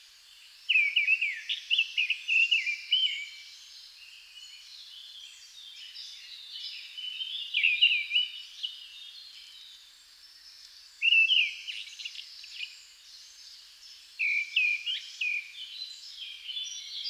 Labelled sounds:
Mistle Thrush (Turdus viscivorus)
- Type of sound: song
- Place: Galez, Hautes-Pyrénées, Occitanie, France
- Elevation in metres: 460
- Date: 2020-05-03 07:17